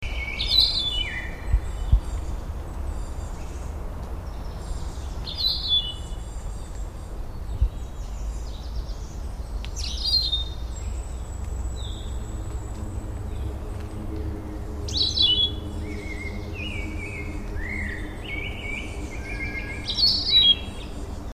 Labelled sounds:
Russet Nightingale-Thrush (Catharus occidentalis)
- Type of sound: song
- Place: contreras Mexico DF, Mexico
- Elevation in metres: 2700
- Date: 2006-05-31 7:45